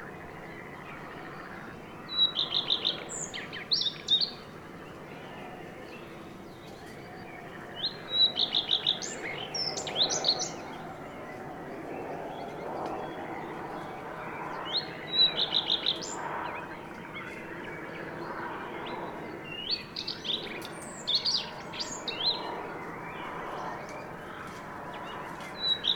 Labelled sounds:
Common Redstart (Phoenicurus phoenicurus)
- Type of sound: song